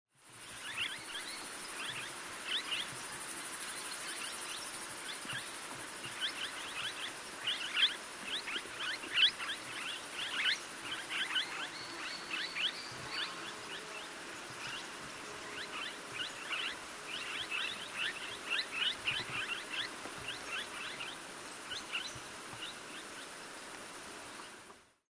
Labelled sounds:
Barred Parakeet (Bolborhynchus lineola)
- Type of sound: call
- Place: Chamicero del Perijá Proaves Reserve, Cesar, Colombia
- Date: 2021-11-12 07:30